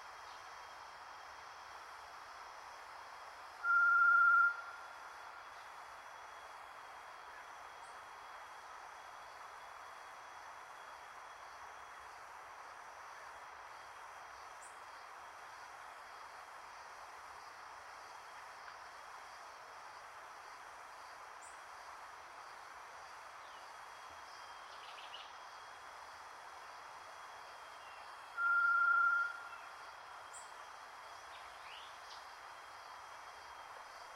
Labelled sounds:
Solitary Tinamou (Tinamus solitarius)
- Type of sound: song